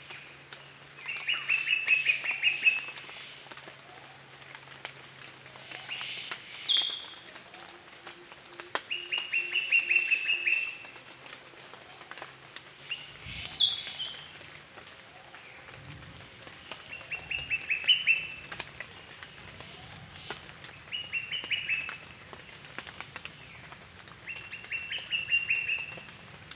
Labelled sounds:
White-throated Treecreeper (Cormobates leucophaea)
- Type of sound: call